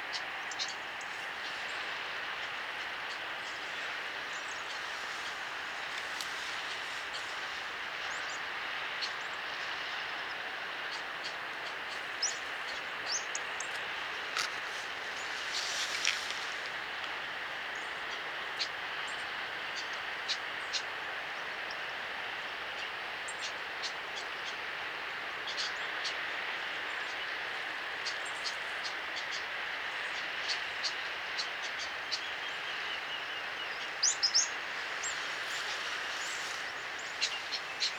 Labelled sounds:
Eurasian Reed Warbler (Acrocephalus scirpaceus)
- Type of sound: call